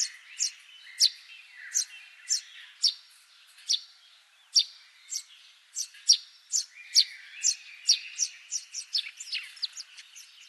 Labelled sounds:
Eurasian Tree Sparrow (Passer montanus)